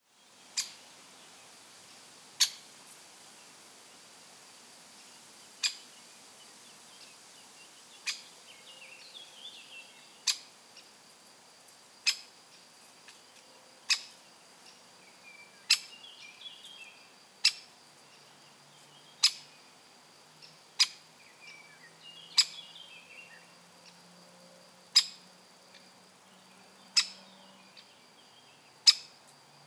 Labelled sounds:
Great Spotted Woodpecker (Dendrocopos major)
- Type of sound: call
- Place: Varen, Tarn-et-Garonne, Occitanie, France
- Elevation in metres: 240
- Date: 2020-05-19 16:05